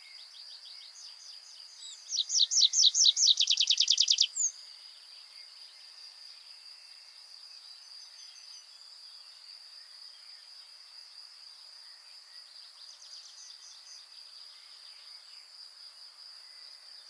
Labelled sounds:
Tree Pipit (Anthus trivialis)